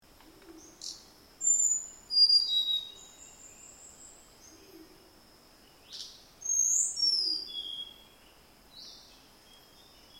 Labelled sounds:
White-throated Jungle Flycatcher (Vauriella albigularis)
- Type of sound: song
- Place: Negros; Patag, Philippines
- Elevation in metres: 840
- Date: 2010-05-16
- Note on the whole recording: Previously published on AVoCet as AV10824. Certainty: 100%. ID determined by: not specifically indicated; recordist normally sees birds recorded and indicates if any question. GPS: recordist's estimate